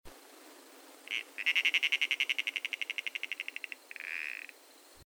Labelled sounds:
Blue-bellied Roller (Coracias cyanogaster)
- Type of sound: call
- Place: 6 Km w of Sindou, Burkina Faso
- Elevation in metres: 340
- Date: 2010-02-16 11:30
- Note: perched bird, after a long silence